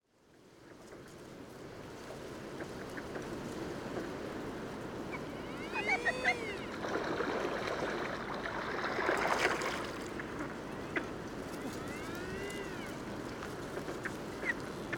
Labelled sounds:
Common Pochard (Aythya ferina)
- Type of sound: call, song
- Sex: female, male
- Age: adult
- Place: Stockholm, Stockholm Municipality, Stockholms län, Sweden
- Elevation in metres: 20
- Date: 2023-04-30 09:30
- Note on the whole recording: Display, on breeding site, 2 males and 4 females